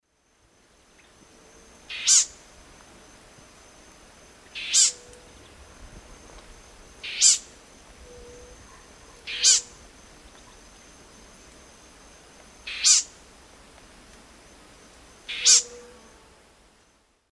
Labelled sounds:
House Wren (Troglodytes aedon)
- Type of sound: call
- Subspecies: albicans
- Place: Loja: Macará-Zapotillo road, Ecuador
- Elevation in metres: 400